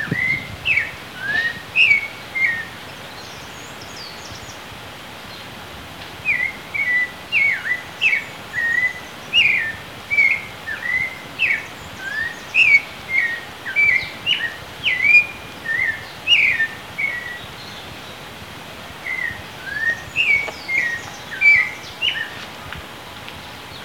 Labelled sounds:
Clay-colored Thrush (Turdus grayi)
- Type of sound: song